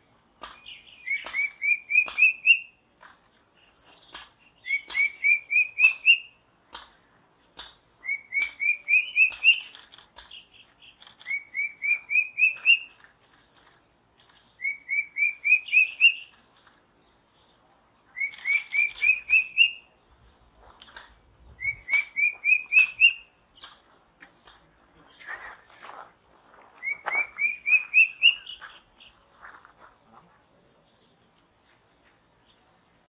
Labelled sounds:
Fork-tailed Drongo-Cuckoo (Surniculus dicruroides)
- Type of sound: call